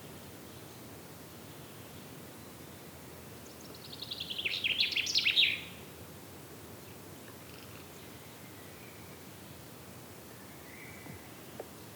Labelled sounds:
Common Chaffinch (Fringilla coelebs)